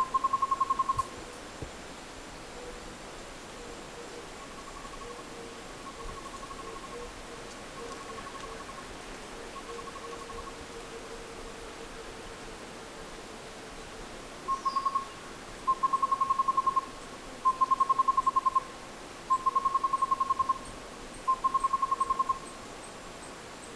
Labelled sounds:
Yellow-rumped Tinkerbird (Pogoniulus bilineatus)
- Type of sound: song